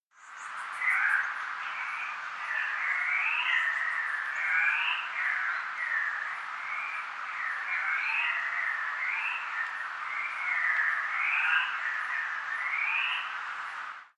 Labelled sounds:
Andean Cock-of-the-rock (Rupicola peruvianus)
- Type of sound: song
- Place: San Pedro area, Cuzco, Peru
- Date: 2009-07-30 16:00
- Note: ID certainty 100%. (Archiv. tape 547 side A track 56 seq. A)